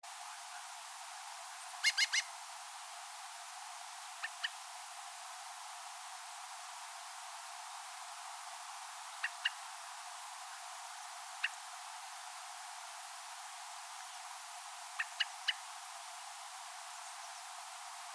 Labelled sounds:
Black-throated Thrush (Turdus atrogularis)
- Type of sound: call
- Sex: male
- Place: Zhabagly, Tulkibas, South Kazakhstan, Kazakhstan
- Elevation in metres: 1900
- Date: 2014-05-14 04:30